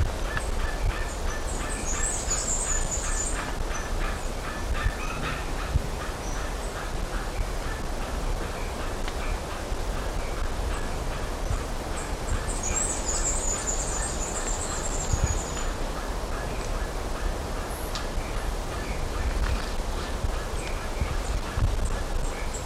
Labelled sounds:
Andean Guan (Penelope montagnii)